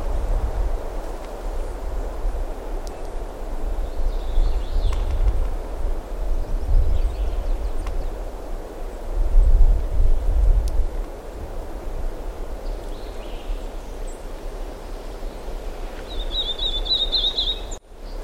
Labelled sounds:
Bahama Warbler (Setophaga flavescens)